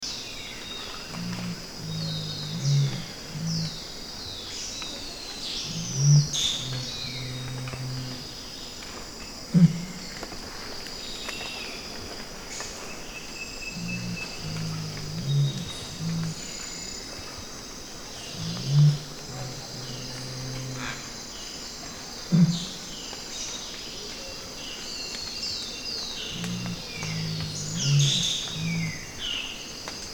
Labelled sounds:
Razor-billed Curassow (Mitu tuberosum)
- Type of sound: song
- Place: Cristalino Jungle Lodge, MT, Brazil
- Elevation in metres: 250
- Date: 2009-08-18 06:30
- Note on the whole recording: song from directly over my head; bird singing about 15 meters up in a large tree